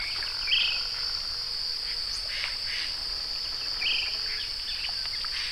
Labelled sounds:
Short-crested Flycatcher (Myiarchus ferox)
- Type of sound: ID certainty 90%. (Archiv. tape 379 side A track 12 seq. B)